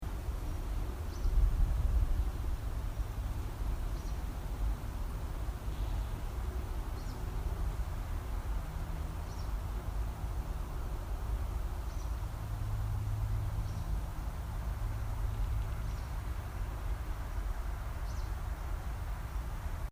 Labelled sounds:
Greenish Warbler (Phylloscopus trochiloides)
- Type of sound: call
- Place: Doumen Hiking Trail, Kinmen, Taiwan
- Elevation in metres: 40
- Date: 2017-01-09 14:00